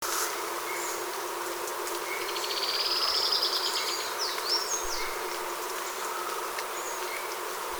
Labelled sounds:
Greenish Tyrannulet (Phyllomyias virescens)
- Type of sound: song
- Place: Monte Alegre, Telêmaco Borba, Paraná, Brazil
- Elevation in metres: 850
- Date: 2014-07-22 07:00
- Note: FCF01368 - Fonoteca Casa da Floresta